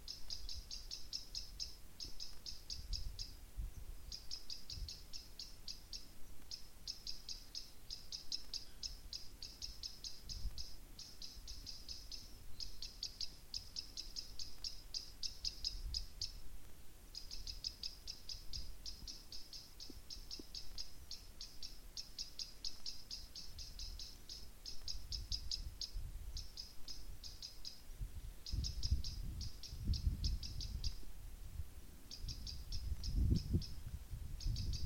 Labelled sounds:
Scarlet-tufted Sunbird (Nectarinia johnstoni)
- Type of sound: call